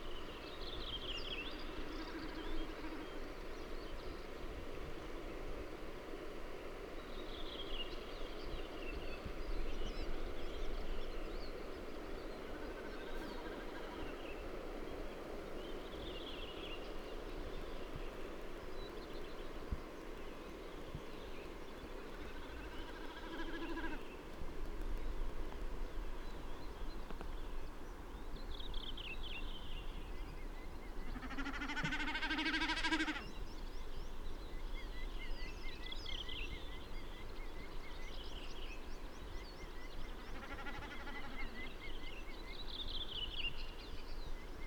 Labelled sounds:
Common Snipe (Gallinago gallinago)